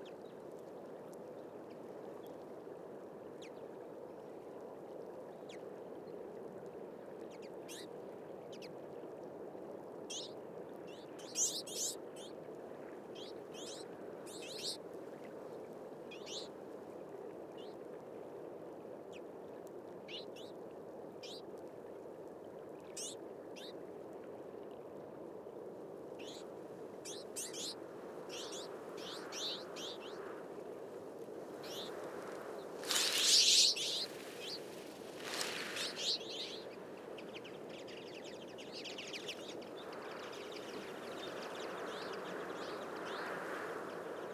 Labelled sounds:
Twite (Linaria flavirostris)